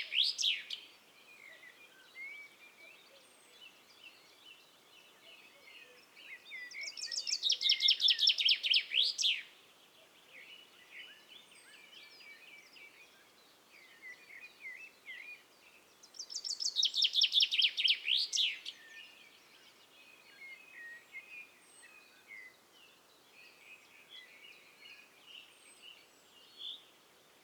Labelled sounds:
Common Chaffinch (Fringilla coelebs)
- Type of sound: song